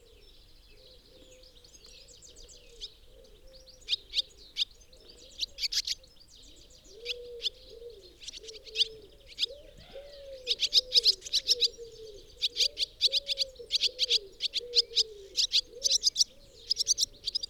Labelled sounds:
Barn Swallow (Hirundo rustica)